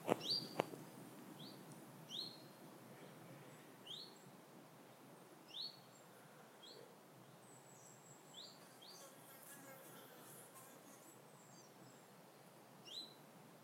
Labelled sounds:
Common Chiffchaff (Phylloscopus collybita)
- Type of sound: call
- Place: Bobingen / Schwettinger -in Bayern, Germany
- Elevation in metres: 516
- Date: 2021-09-07
- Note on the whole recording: in farmlands and mixed forest -- by walks of me {moved with my rollator} ... date/time now: Tuesday 07.09.2021... 'morning' a.m. MEZ . ..{{-batch01}} place: (( KUSApoleWOIDmitTE-bisPath-03-07 )) [ort: schwettinger mixed forest-waldweg MITTE] here: this now is in {a more smaller} mixed forest ... all birds of this stroll 07.09.21 hear here . background noise: wind on mike